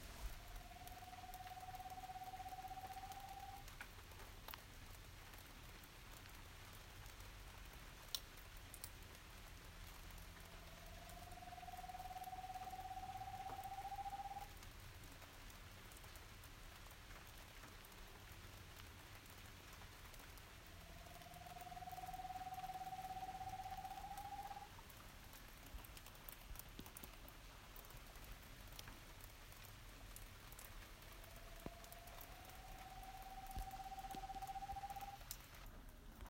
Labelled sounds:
Undulated Antpitta (Grallaria squamigera)
- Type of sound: song
- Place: La Calera, Cundinamarca, Colombia
- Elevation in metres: 2900
- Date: 2018-01-10 18:00
- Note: It is within a patch of 'forest' close to a small water stream, heavily fragmented within a suburban area